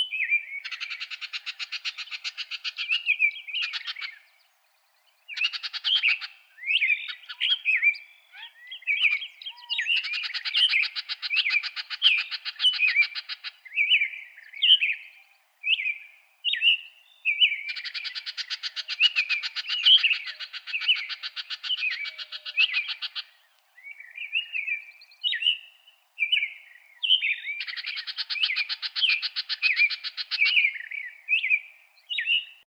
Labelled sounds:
Bullock's Oriole (Icterus bullockii)
- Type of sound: song